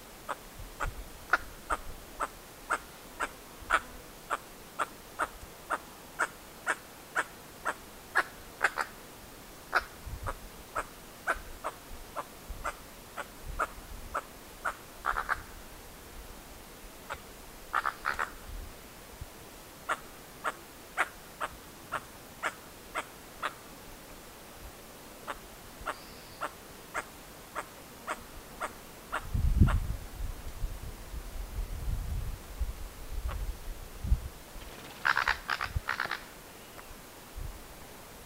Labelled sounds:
White-throated Toucanet (Aulacorhynchus albivitta)